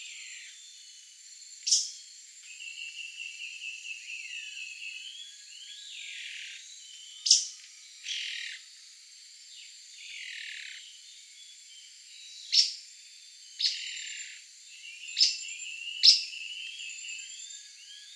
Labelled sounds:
Common Scale-backed Antbird (Willisornis poecilinotus)
- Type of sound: call
- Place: Allpahuayo-Mishana Reserve, Loreto, Peru
- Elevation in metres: 130
- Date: 2015-05-29 08:00